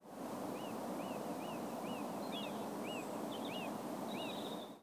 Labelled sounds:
Song Thrush (Turdus philomelos)
- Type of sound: dawn song, song
- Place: Monument A Georges Brugmann (near Jette), Bruxelles, Belgium
- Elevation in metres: 40
- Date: 2021-03-02 05:04
- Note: Editing: Amplify: +10db